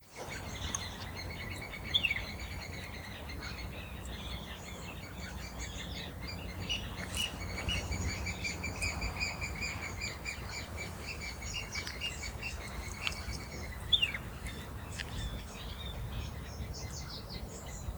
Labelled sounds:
Pied Oystercatcher (Haematopus longirostris)
- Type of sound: call
- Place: Miandetta, Devonport City Council, Tasmania, Australia
- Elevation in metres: 10
- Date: 2017-03-09 08:23